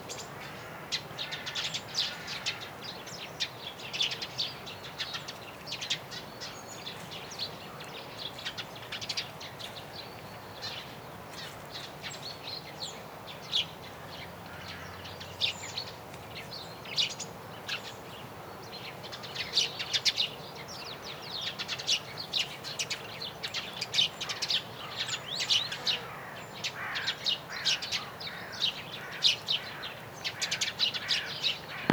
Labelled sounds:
Eurasian Tree Sparrow (Passer montanus)